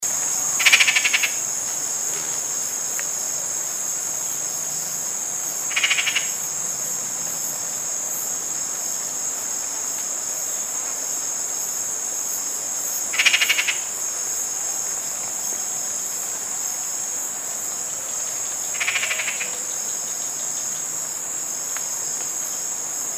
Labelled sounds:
Halmahera Cuckooshrike (Edolisoma parvulum)
- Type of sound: call
- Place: Weda, Central Halmahera, North Maluku, Indonesia
- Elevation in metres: 40
- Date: 2016-10-08 10:00